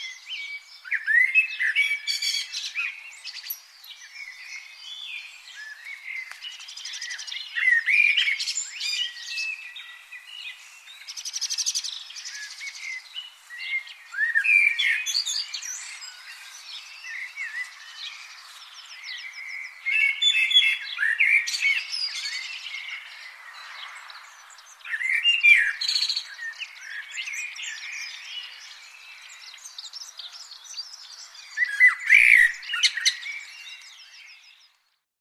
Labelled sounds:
Common Blackbird (Turdus merula)
- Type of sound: song